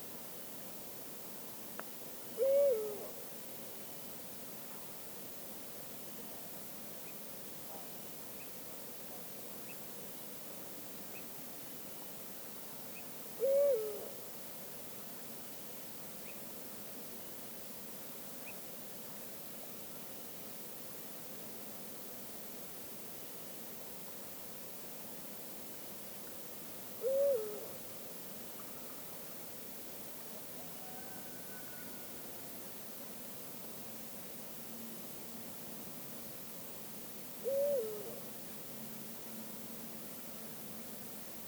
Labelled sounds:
Eurasian Eagle-Owl (Bubo bubo)
- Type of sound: song